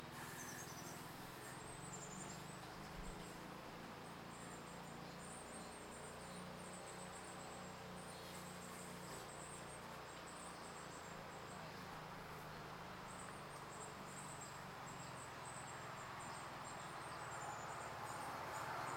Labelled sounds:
Carolina Chickadee (Poecile carolinensis)
- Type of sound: call, song
- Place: Townsend, Tennessee, United States
- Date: 2019-06-14 10:30
- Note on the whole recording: Two clips pasted together